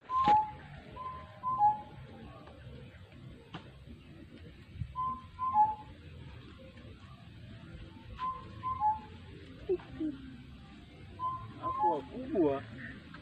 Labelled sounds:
Tropical Boubou (Laniarius major)
- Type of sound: duet
- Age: adult
- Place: Lake Duluti Arusha, Tanzania
- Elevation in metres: 1300
- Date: 2022-02-04 13:09